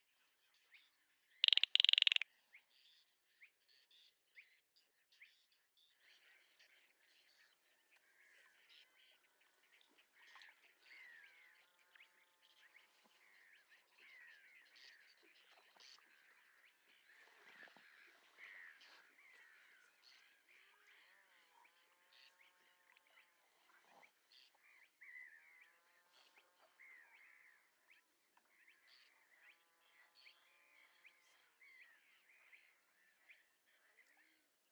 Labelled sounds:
Baillon's Crake (Zapornia pusilla)
- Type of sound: song